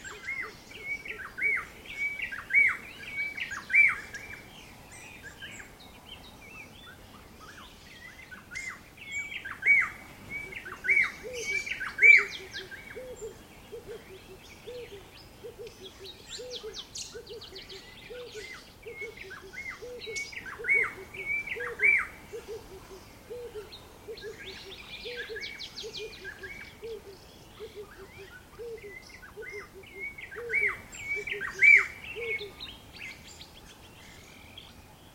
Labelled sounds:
White-browed Robin-Chat (Cossypha heuglini)
- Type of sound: song
- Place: Rift Valley Resort, Lake Naivasha, Kenya
- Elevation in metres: 2100
- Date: 2014-12-09 06:30